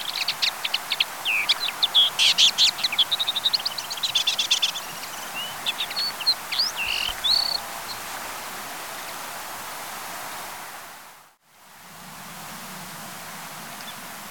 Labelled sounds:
Red-backed Shrike (Lanius collurio)